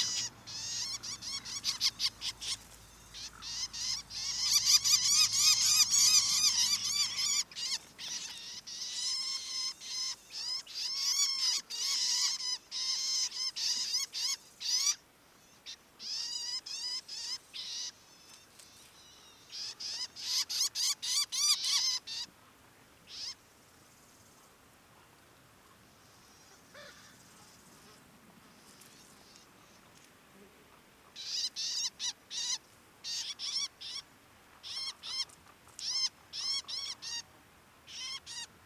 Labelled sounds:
Red-backed Shrike (Lanius collurio)